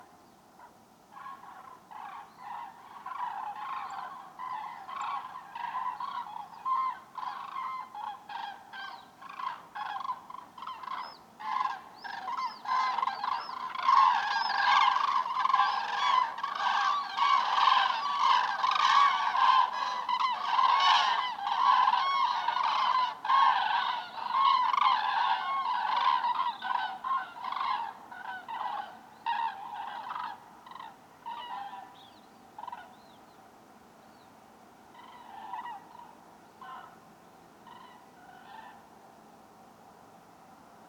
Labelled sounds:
Common Crane (Grus grus)
- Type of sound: nocturnal flight call
- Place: Panazol, Haute-Vienne, Nouvelle-Aquitaine, France
- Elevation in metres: 300
- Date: 2020-11-05 03:30